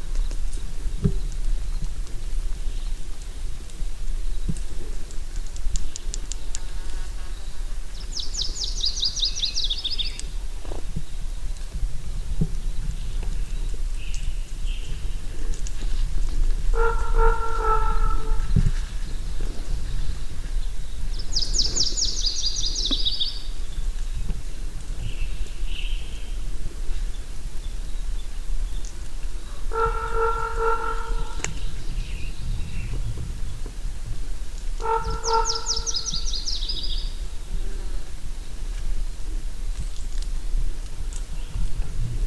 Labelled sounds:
Virginia's Warbler (Leiothlypis virginiae)
- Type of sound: song